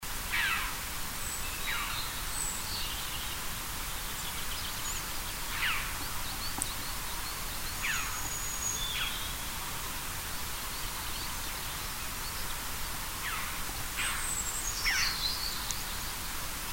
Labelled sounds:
Red-billed Chough (Pyrrhocorax pyrrhocorax)
- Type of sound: call
- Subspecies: erythroramphos
- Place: alpine meadows along BV 4024, Cadí-Moixeró Natural Park, Catalunya, Spain
- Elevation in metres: 2000
- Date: 2012-05-29 13:10
- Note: Small group of birds flying by really high up above the mountains, following a larger group of about 100+ birds. Poor recording - had to be amplified significantly